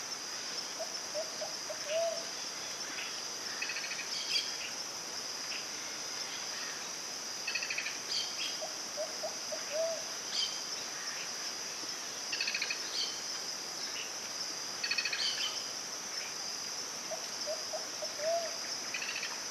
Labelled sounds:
Plumbeous Pigeon (Patagioenas plumbea)
- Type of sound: song
- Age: adult
- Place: Monte Alegre Rio Paranã-Comunidade Sucuri-Bocão, Brazil
- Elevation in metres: 340
- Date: 2023-04-11 7:03
- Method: in the hand